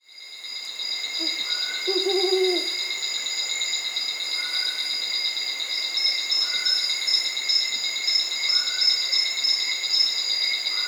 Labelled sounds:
Brown Wood Owl (Strix leptogrammica)
- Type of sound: song
- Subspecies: maingayi
- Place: Bentong, Bentong, Pahang, Malaysia
- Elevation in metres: 900
- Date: 2019-07-26 06:30